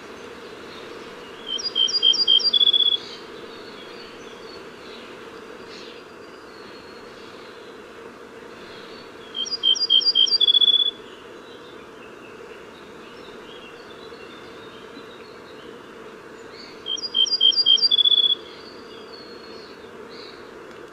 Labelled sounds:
Ortolan Bunting (Emberiza hortulana)
- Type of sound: song